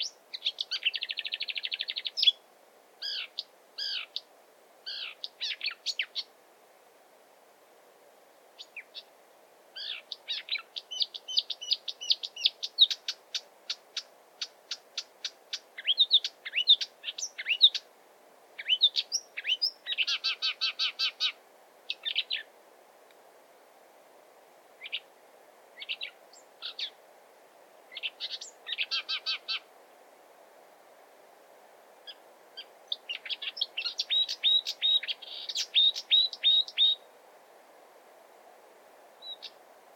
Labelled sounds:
Marsh Warbler (Acrocephalus palustris)
- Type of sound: song